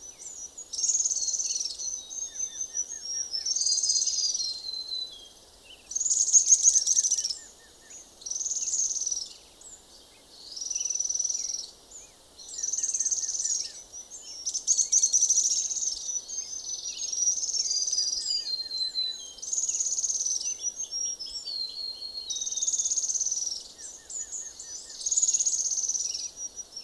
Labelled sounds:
Olive Spinetail (Cranioleuca obsoleta)
- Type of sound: song